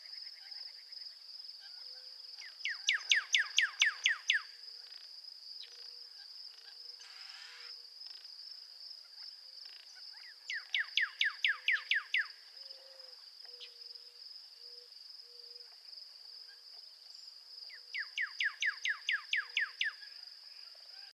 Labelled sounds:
Pyrrhuloxia (Cardinalis sinuatus)
- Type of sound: song